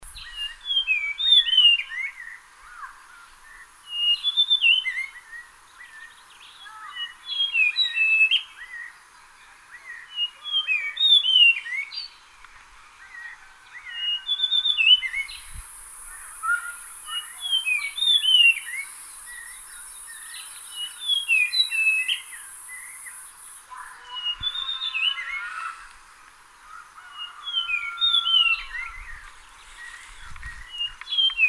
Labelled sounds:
Brown Scrub Robin (Cercotrichas signata)
- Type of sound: song
- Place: Ponta do Ouro, Matutuíne, Mozambique
- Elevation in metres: 10
- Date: 2018-11-23 06:00
- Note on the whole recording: Editing: High-pass filter, cutoff frequency 1kHz, some amplification. Equipment: Olympus WS-822 digital recorder with internal microphone